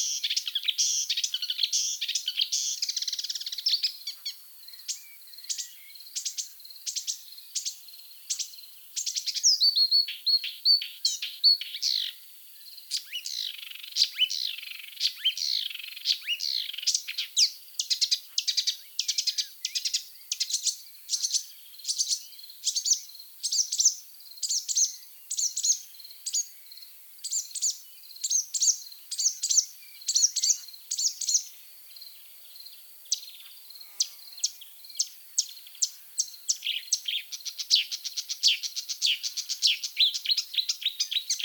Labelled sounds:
Marsh Warbler (Acrocephalus palustris)
- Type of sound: song